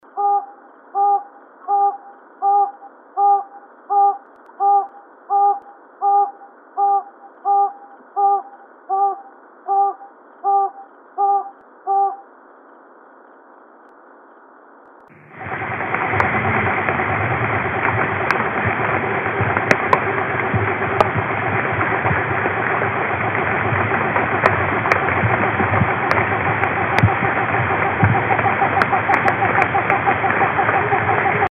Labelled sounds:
Makira Owl (Athene roseoaxillaris)
- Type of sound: song
- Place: Baranaigasi Ridge, Makira, Solomon Islands
- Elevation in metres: 900
- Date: 2006-12-02 19:30
- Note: Filtered bit of the end of the 5 minute long song (which starts rapidly and gradually slows down) followed by an unfiltered bit of the beginning. Very different from song described in Solomon field guide (subspecies not specified) suggesting that two or more species are involved. The Malaita form malaitae is probably vocally unknown. Morphologically it is the form most similar to roseoaxillaris. Vocal material of all the forms highly desirable